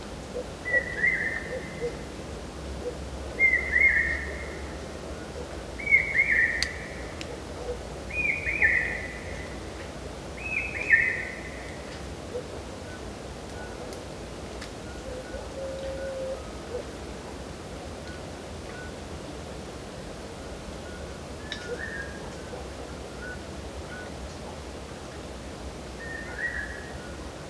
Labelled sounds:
Large Hawk-Cuckoo (Hierococcyx sparverioides)
- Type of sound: song